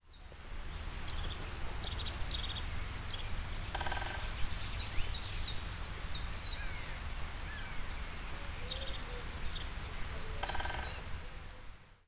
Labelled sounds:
European Crested Tit (Lophophanes cristatus)
- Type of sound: nocturnal flight call, song
- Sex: male
- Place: Luxey, Landes, Nouvelle-Aquitaine, France
- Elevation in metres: 90
- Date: 2021-04-14 08:16
- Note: filters used : amplify, fade in, fade out